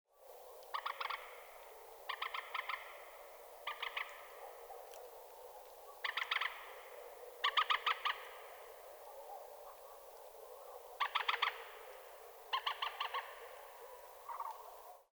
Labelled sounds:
Common Moorhen (Gallinula chloropus)
- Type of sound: nocturnal flight call
- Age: adult
- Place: Gmina Kampinos (near Kampinos), warszawski zachodni, mazowieckie, Poland
- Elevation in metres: 90
- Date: 2020-04-08 03:00